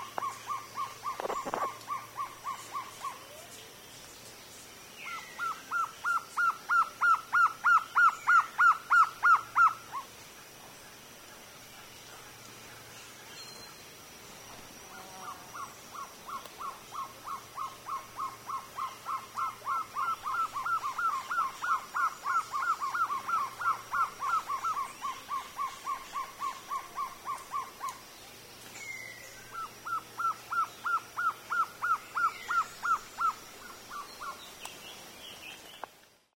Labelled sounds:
Gartered Trogon (Trogon caligatus)
- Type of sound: song